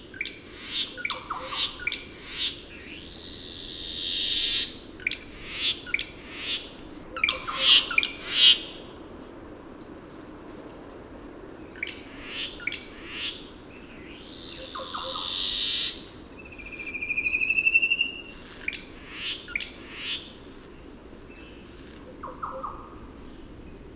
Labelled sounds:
Shining Flycatcher (Myiagra alecto)
- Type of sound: call